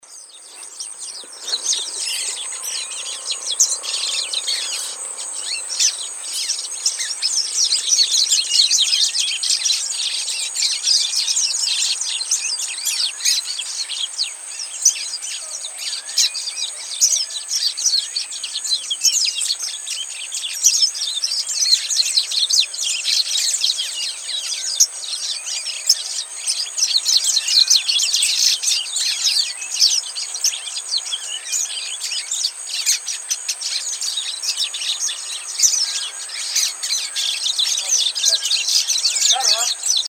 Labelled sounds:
Double-collared Seedeater (Sporophila caerulescens)
- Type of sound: song
- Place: Peru S Iberia at bank of Rio Tahuamanu, Madre de Dios, Peru
- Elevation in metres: 300
- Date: 2011-11-15 15:30